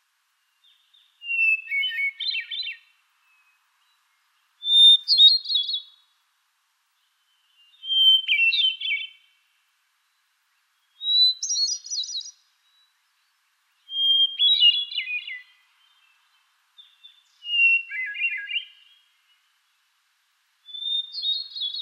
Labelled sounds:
Hermit Thrush (Catharus guttatus)